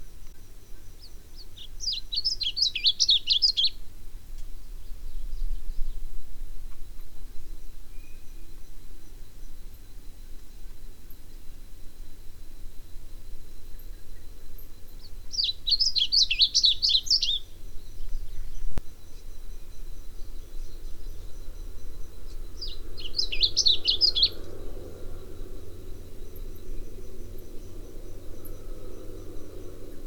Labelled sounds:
Varied Bunting (Passerina versicolor)
- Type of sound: song
- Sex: male
- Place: Canion del Sabino, Santa MAria Tecomavaca, Mexico
- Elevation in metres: 700
- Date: 2013-07-12 09:00
- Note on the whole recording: Tascam DR05 et Parabole Telinga mono - Normalized with Audacity. Mexico, Tecomavaca le 12 juillet 2013